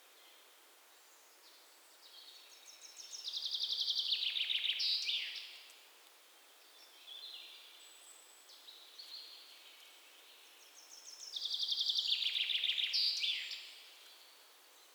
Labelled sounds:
Common Chaffinch (Fringilla coelebs)
- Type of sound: song